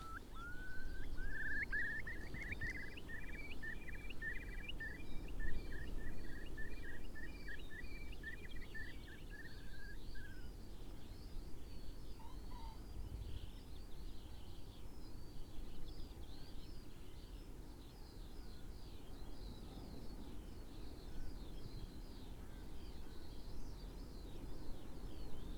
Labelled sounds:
Eurasian Curlew (Numenius arquata)
- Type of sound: flight call, song
- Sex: male
- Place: Ryedale District (near Helperthorpe), North Yorkshire, England, United Kingdom
- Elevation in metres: 80
- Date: 2014-04-16 07:43
- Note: Curlew flight song ... not filtered ... parabolic